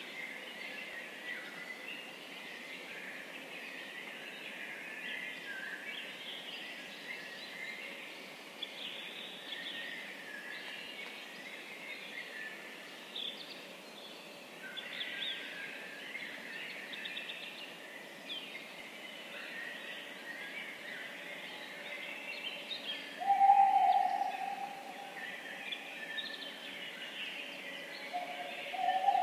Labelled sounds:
Tawny Owl (Strix aluco)
- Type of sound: song